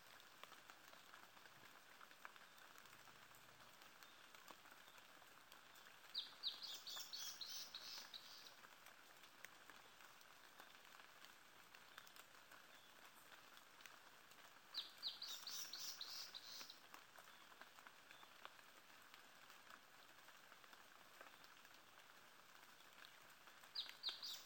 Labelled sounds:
Streak-headed Antbird (Drymophila striaticeps)
- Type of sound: song